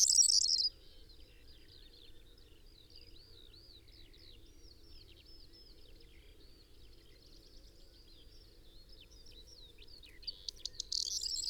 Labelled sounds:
Corn Bunting (Emberiza calandra)
- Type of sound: song